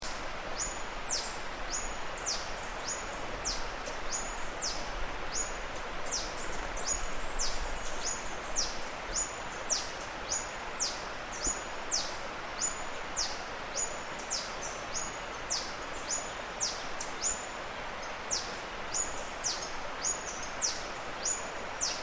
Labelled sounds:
Yellow-throated Bush Tanager (Chlorospingus flavigularis)
- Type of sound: song
- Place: Cabanas Copalinga, Zamora, Zamora-Chinchipe, Ecuador
- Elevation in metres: 1150
- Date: 2011-05-01 09:39
- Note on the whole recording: Habitat was open area within primary forest, due to old landslide